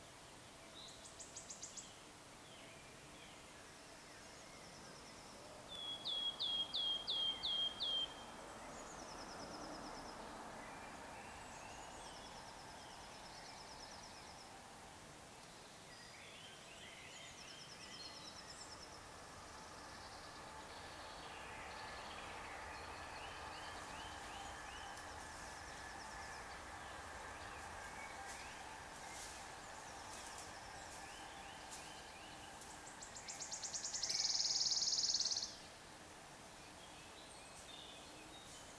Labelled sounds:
Wood Warbler (Phylloscopus sibilatrix)
- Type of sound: song